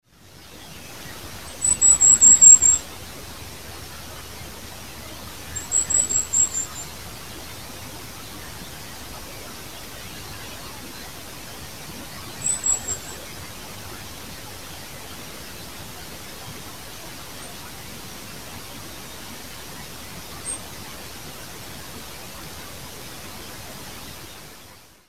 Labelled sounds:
Goldcrest (Regulus regulus)
- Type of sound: call
- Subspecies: regulus
- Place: Dabravata, Strelcha, Pazardzhik Province, Bulgaria
- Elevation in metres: 480
- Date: 2015-10-14 16:13